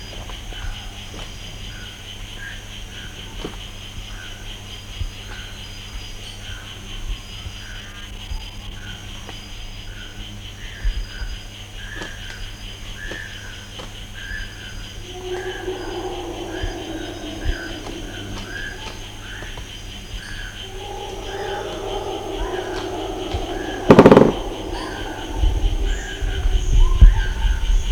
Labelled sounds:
Guayaquil Woodpecker (Campephilus gayaquilensis)
- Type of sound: song